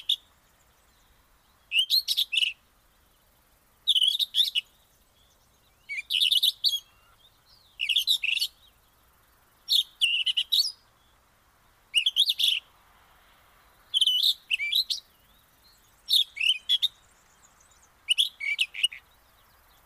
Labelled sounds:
Rufous-tailed Scrub Robin (Cercotrichas galactotes)
- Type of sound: song